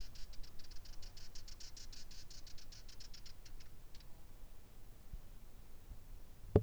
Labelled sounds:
Sardinian Warbler (Curruca melanocephala)
- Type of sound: call
- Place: Vilarinha, Portugal
- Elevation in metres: 130
- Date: 2022-09-19 15:02